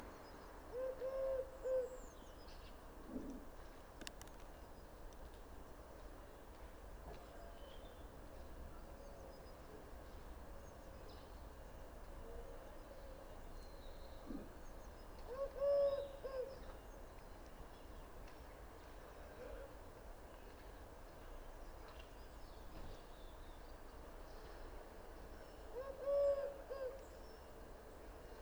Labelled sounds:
Eurasian Collared Dove (Streptopelia decaocto)
- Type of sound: song
- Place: F44 - LA-CHAPELLE-SUR-ERDRE, center, France
- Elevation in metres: 30
- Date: 2019-12-31 12:41